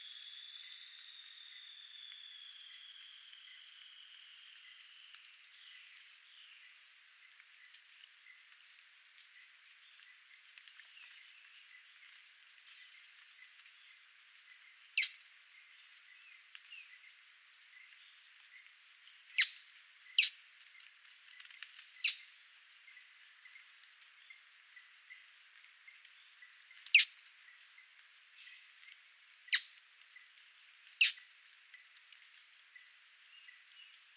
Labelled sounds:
Ash-colored Tapaculo (Myornis senilis)
- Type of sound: call